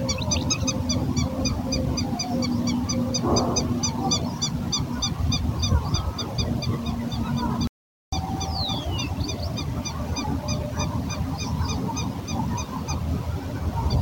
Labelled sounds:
River Lapwing (Vanellus duvaucelii)